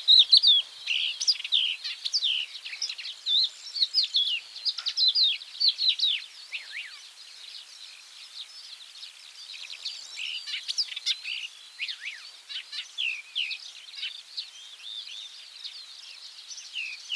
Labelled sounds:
Crested Lark (Galerida cristata)